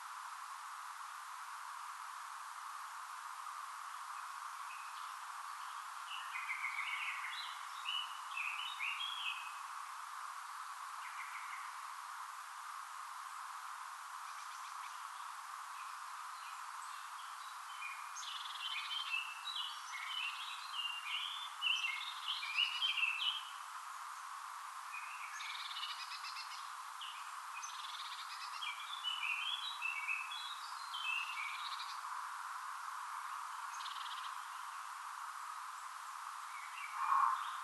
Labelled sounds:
Eurasian Blackcap (Sylvia atricapilla)
- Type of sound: song